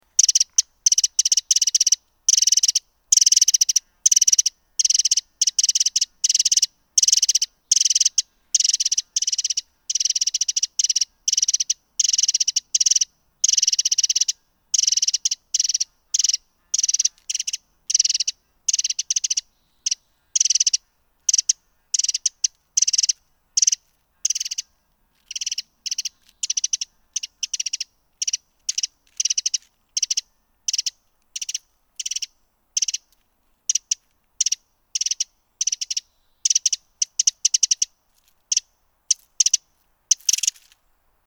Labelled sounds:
Pacific Wren (Troglodytes pacificus)
- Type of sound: call
- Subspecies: pacificus
- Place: Cougar Mountain Regional Wildland Park, King Co., Washington, United States
- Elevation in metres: 430
- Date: 2011-04-20 10:00
- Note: natural vocalization; alarm call from the same bird as XC76204